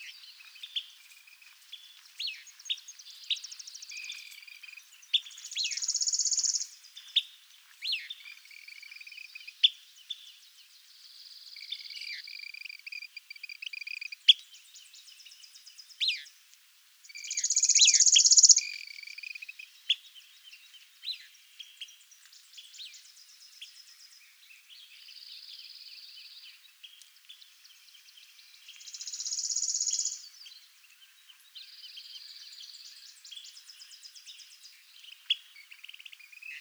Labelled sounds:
Alder Flycatcher (Empidonax alnorum)